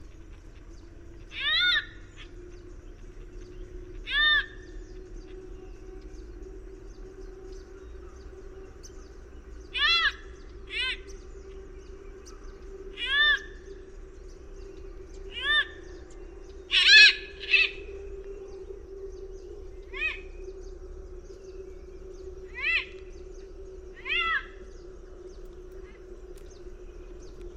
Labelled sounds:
Malabar Grey Hornbill (Ocyceros griseus)
- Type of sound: call
- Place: Khotigao, Uttara Kannada, Goa, India
- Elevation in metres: 110
- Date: 2009-03-09 09:00